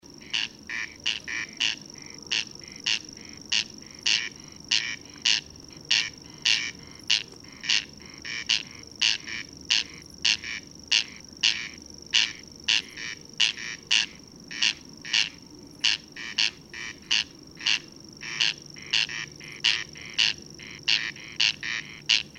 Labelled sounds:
Corn Crake (Crex crex)
- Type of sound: song
- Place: Holmegårds mose, Rødebro, Denmark
- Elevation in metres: 0
- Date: 2011-07-15